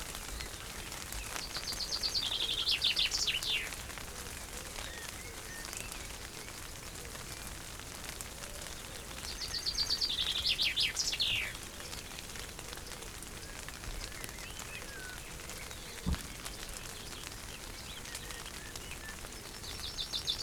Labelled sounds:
Common Chaffinch (Fringilla coelebs)
- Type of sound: song